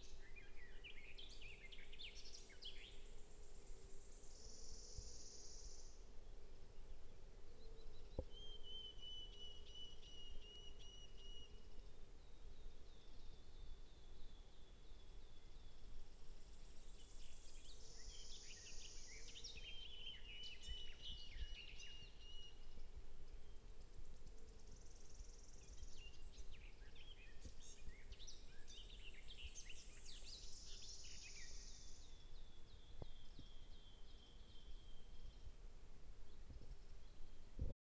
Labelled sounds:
Wood Warbler (Phylloscopus sibilatrix)